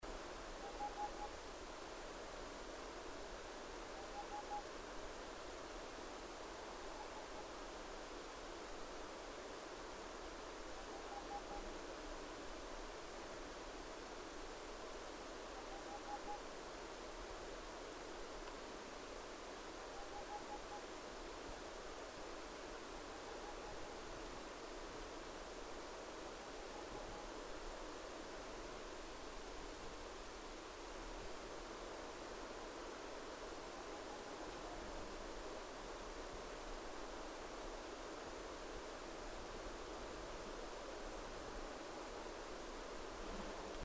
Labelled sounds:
Boreal Owl (Aegolius funereus)
- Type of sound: song
- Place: Forest near Kalnica, Poland
- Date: 2011-03-31 23:00
- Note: far bird with natural sound level